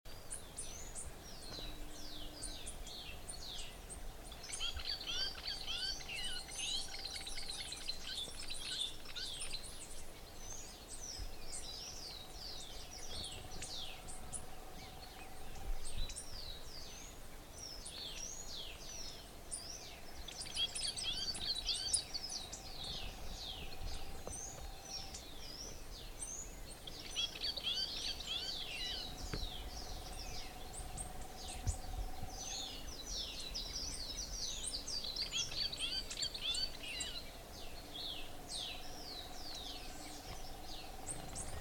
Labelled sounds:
Scarlet-bellied Mountain Tanager (Anisognathus igniventris)
- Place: La Cristalina, Colombia
- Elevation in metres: 3100
- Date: 2002-02-22